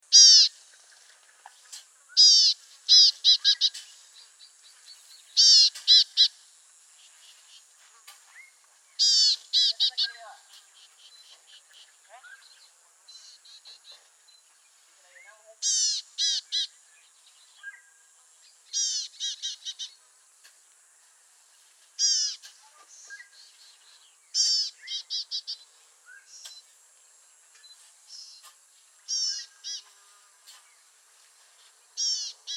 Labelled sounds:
Black-tailed Gnatcatcher (Polioptila melanura)
- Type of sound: call
- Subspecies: lucida
- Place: Moctezuma, Sonora, Mexico
- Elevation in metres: 600
- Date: 2019-07-30 12:41